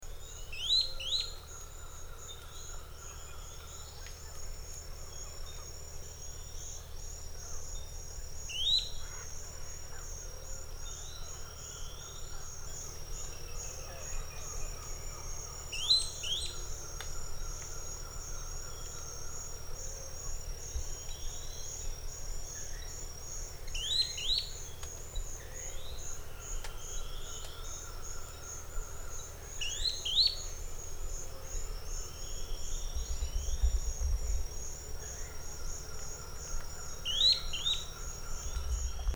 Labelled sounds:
Wedge-billed Woodcreeper (Glyphorynchus spirurus)
- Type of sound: song
- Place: Porto Velho, Rondônia, Brazil
- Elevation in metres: 100
- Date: 2015-08-17 08:30